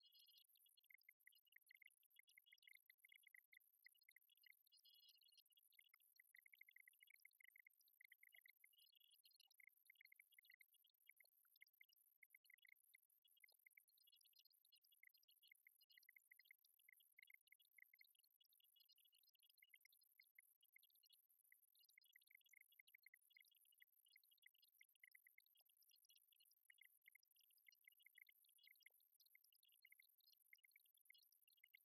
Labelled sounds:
European Nightjar (Caprimulgus europaeus)
- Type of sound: song